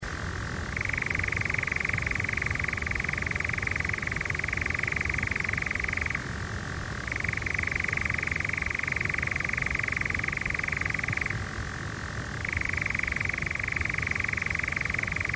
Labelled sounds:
European Nightjar (Caprimulgus europaeus)
- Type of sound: song
- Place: Vombs Fure, Sweden
- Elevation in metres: 50
- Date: 1983-06-22 01:15